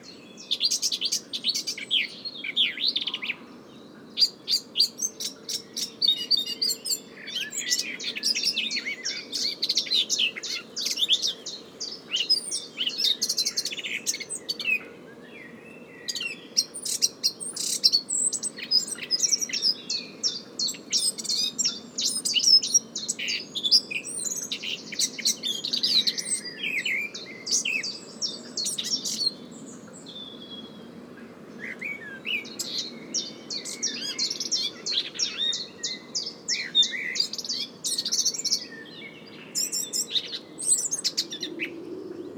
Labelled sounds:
Eurasian Blackcap (Sylvia atricapilla)
- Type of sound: song
- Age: adult
- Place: Basildon District (near Billericay), Essex, England, United Kingdom
- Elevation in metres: 70
- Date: 2023-04-24 10:30
- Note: Many thanks to Elias A. Ryberg and Martin Billard for confirming the ID. The bird was in a small tree in an area of scrub